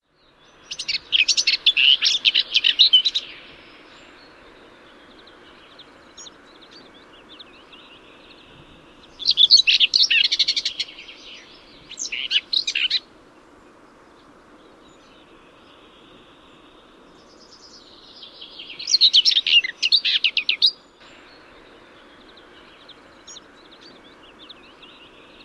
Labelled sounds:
Common Whitethroat (Curruca communis)
- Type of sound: song
- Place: Eerolanlahti, Jyväskylä, Central Finland, Finland
- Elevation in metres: 90
- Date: 2015-05-29 07:00